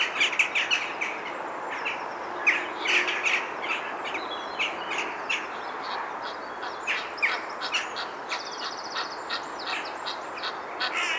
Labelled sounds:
Egyptian Goose (Alopochen aegyptiaca)